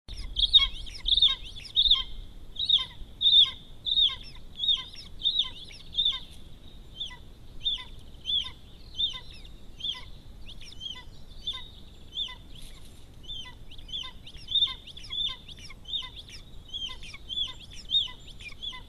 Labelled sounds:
Golden Eagle (Aquila chrysaetos)
- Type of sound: begging call, call
- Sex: female, male
- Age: adult, juvenile
- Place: Câmpulung Moldovenesc, Județul Suceava, Romania
- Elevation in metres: 1100
- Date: 2015-07-02 11:00
- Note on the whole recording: The chicken asks for food. The female protects the food brought by the male in the nest